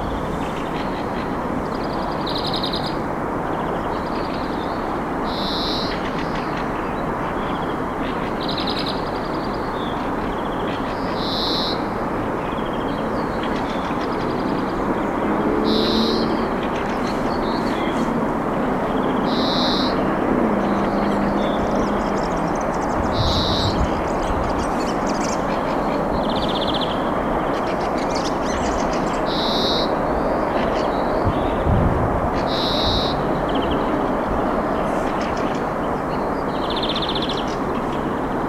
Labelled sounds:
European Greenfinch (Chloris chloris)